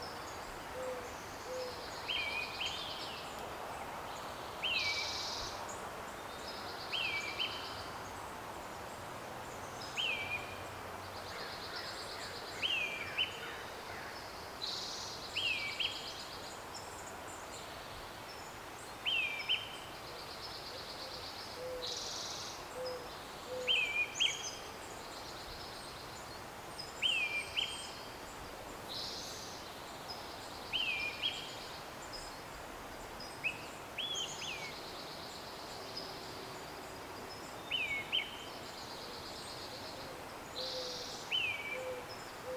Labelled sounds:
Olive-sided Flycatcher (Contopus cooperi)
- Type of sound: call